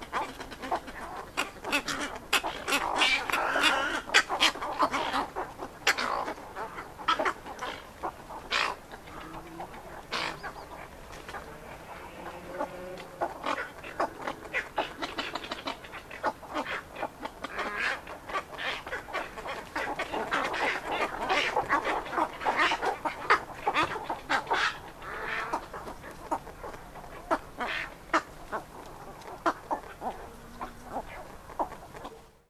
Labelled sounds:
Western Cattle Egret (Bubulcus ibis)
- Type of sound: call